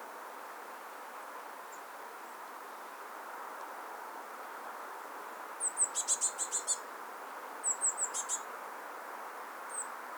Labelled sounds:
Eurasian Blue Tit (Cyanistes caeruleus)